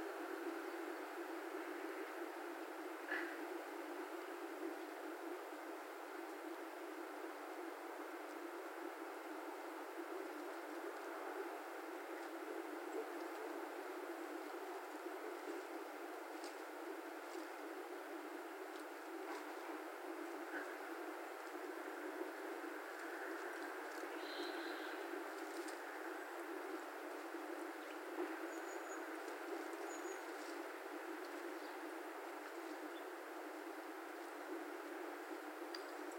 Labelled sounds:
Common Blackbird (Turdus merula)
- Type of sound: call